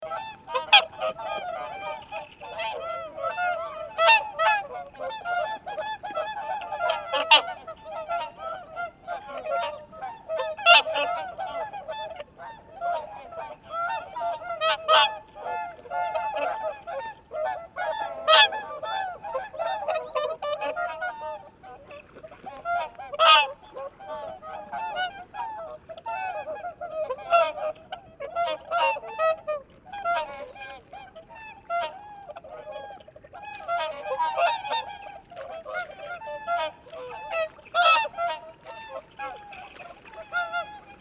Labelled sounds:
Whooper Swan (Cygnus cygnus)
- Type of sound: call
- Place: Odaito Rest Area, Hokkaido, Japan
- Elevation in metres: 0
- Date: 2013-12-29 08:00